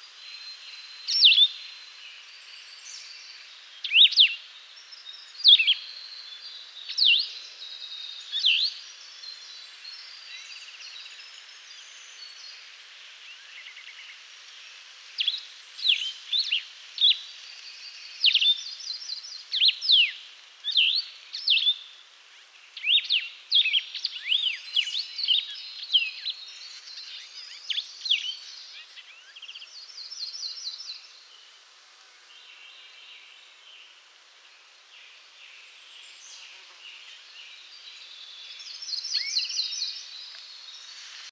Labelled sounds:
Blue-headed Vireo (Vireo solitarius)
- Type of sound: song